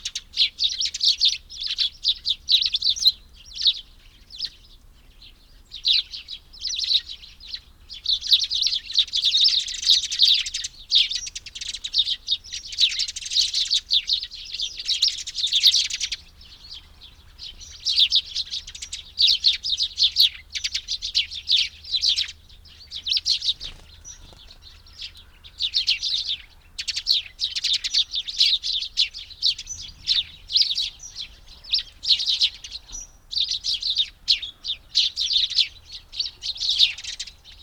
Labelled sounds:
Eurasian Tree Sparrow (Passer montanus)
- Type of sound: call
- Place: Ryedale District (near West Lutton), North Yorkshire, England, United Kingdom
- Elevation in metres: 90
- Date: 2014-01-11 08:00